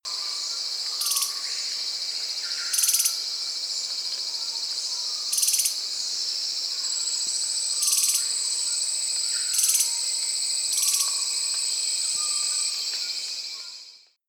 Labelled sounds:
Spot-backed Antbird (Hylophylax naevius)
- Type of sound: call
- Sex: male
- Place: Reserva Natural Palmarí, Rio Javarí, AM, Brazil
- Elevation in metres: 80
- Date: 2018-08-26 09:30